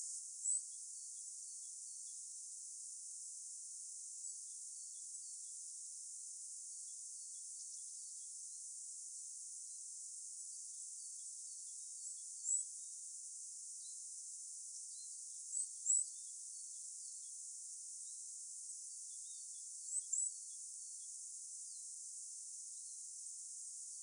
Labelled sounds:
Goldcrest (Regulus regulus)
- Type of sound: call
- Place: Siebentischwald, Augsburg, Bavarian Swabia, Bavaria(katta 1), Germany
- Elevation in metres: 500
- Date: 2016-02-13 09:30